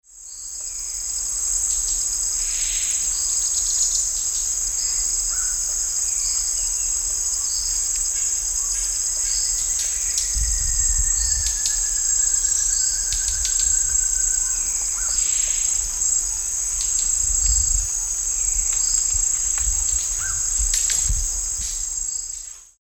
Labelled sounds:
Green-and-rufous Kingfisher (Chloroceryle inda)
- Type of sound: call, calls
- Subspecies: chocoensis
- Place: Esmeraldas: La Pampa near Cayapas-Mataje Ecological Reserve, Ecuador
- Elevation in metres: 5
- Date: 1999-12-15